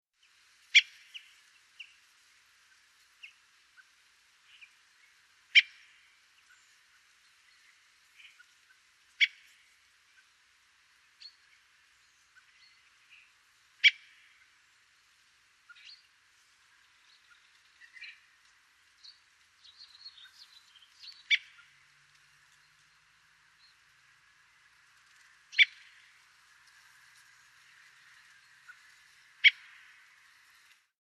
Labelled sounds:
Common Blackbird (Turdus merula)
- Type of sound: call
- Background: Vink)
- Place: Achterhaven Zeebrugge, West-Vlaanderen, Belgium
- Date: 2007-11-04 13:35